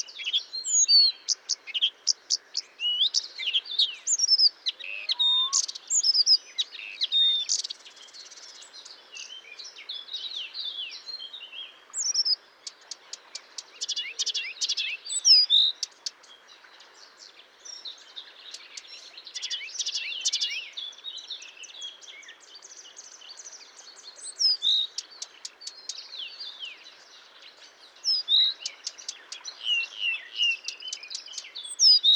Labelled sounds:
Blyth's Reed Warbler (Acrocephalus dumetorum)
- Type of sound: song